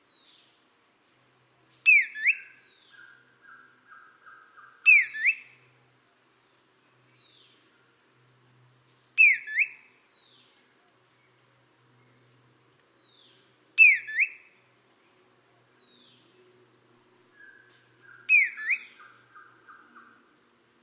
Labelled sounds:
Varzea Schiffornis (Schiffornis major)
- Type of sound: song